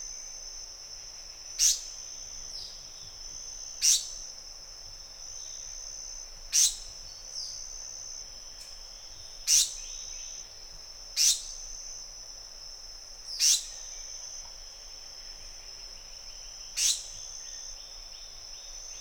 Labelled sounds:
Black-cheeked Gnateater (Conopophaga melanops)
- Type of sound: song